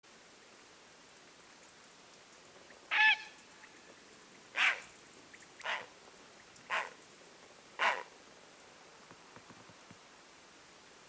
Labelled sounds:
Grey Heron (Ardea cinerea)
- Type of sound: flight call
- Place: Staroye Kotyakovo, Batyrevskiy rayon, Chuvash Republic, Russian Federation
- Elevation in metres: 170
- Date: 2014-07-24 07:00